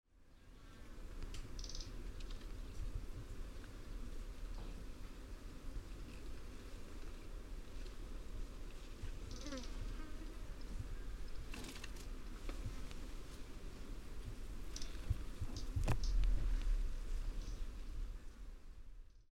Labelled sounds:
Red-breasted Flycatcher (Ficedula parva)
- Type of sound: call
- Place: Linosa, Italy
- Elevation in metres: 40